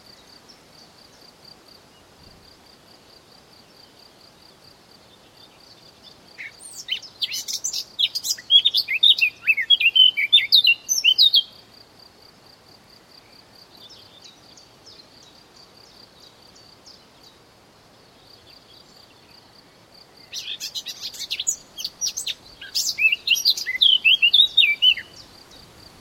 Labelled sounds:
Eurasian Blackcap (Sylvia atricapilla)
- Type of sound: song